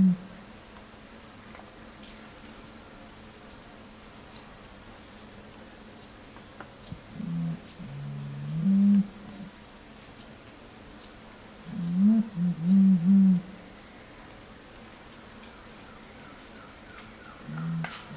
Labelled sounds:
Crestless Curassow (Mitu tomentosum)
- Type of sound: song